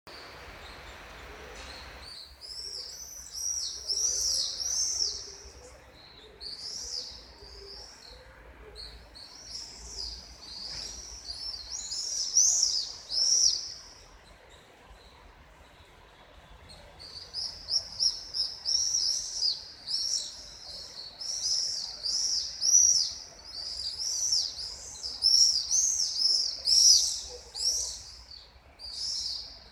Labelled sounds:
Common Swift (Apus apus)
- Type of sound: flight call
- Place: Bari, Città Metropolitana di Bari, Puglia, Italy
- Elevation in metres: 20
- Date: 2018-05-18 20:00